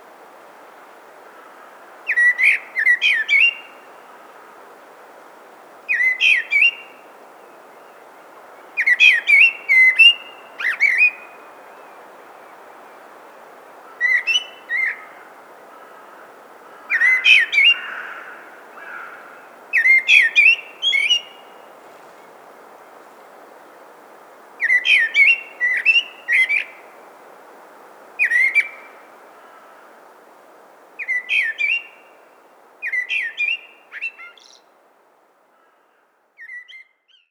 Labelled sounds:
Common Blackbird (Turdus merula)
- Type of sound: song